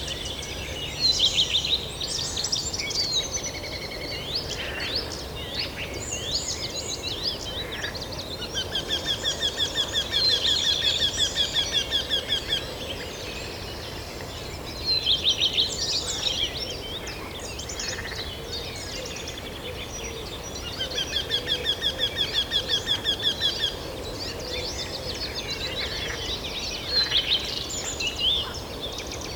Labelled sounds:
Eurasian Wryneck (Jynx torquilla)
- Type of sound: song